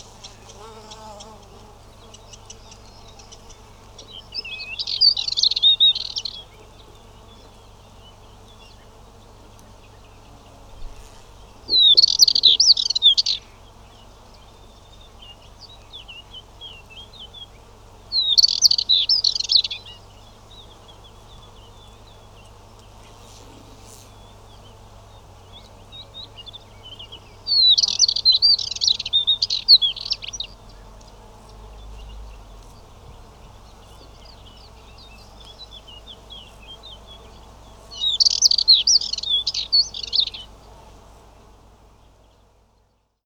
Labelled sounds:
Spectacled Warbler (Curruca conspicillata)
- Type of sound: song